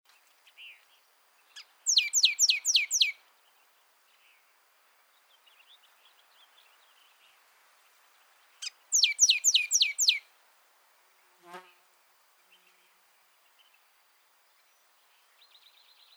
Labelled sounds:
Canyon Towhee (Melozone fusca)
- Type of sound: song
- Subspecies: mesoleuca
- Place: Portal, Arizona, United States
- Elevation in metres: 1400
- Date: 2011-06-27 05:08
- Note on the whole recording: Individual No 3, 2nd cut; song at dawn